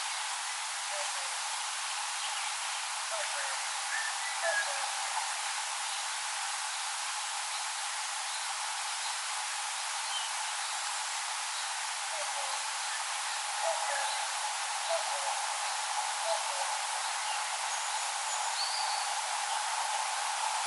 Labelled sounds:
Common Cuckoo (Cuculus canorus)
- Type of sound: song